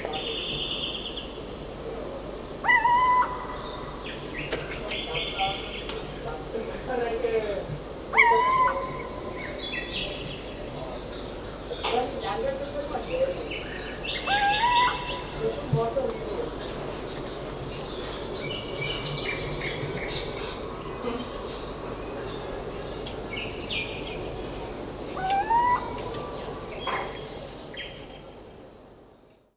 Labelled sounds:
Little Owl (Athene noctua)
- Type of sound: call